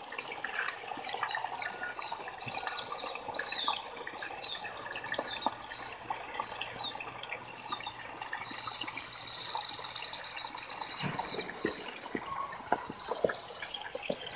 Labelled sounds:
Great Swallow-tailed Swift (Panyptila sanctihieronymi)
- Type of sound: song